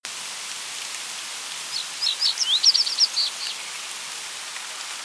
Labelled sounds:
Common Reed Bunting (Emberiza schoeniclus)
- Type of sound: song
- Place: Garmisch-Partenkirchen (near Eschenlohe), Oberbayern, Bayern, Germany
- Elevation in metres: 650
- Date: 2016-03-31 12:30
- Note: I saw European stonechat (Saxicola rubicola) there. identified by Sonnenburg